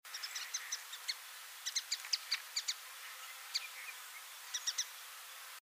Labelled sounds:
Rufous-crowned Sparrow (Aimophila ruficeps)
- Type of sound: call
- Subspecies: scottii
- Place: Round Valley, Chiricahua Mountains, Cochise Co., Arizona, United States
- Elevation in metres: 1300
- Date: 2008-09-22 07:52
- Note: 2nd cut of this individual